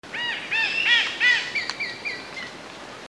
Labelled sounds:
Northern Mountain Cacique (Cacicus leucoramphus)
- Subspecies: leucoramphus